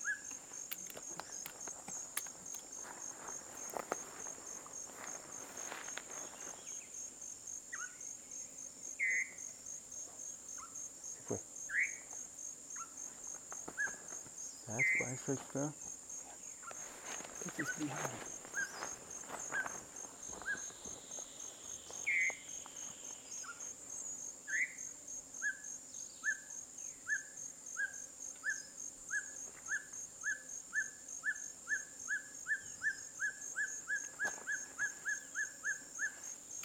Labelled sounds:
Black-striped Sparrow (Arremonops conirostris)
- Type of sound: song